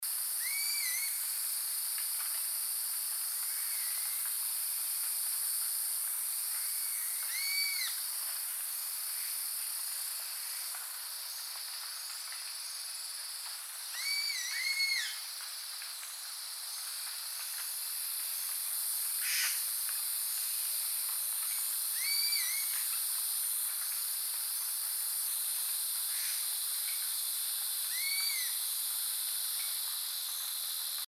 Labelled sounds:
Yellowish Bulbul (Hypsipetes everetti)
- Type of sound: call
- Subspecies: everetti
- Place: Near waterfall trail, Samar National Park, Eastern Visayas, Philippines
- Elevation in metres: 190
- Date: 2020-02-21 10:38